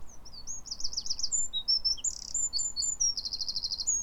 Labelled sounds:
Eurasian Wren (Troglodytes troglodytes)
- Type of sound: song
- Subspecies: troglodytes
- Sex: male
- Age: adult
- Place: Sully, Vale of Glamorgan, Wales, United Kingdom
- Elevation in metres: 0
- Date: 2017-06-29 11:30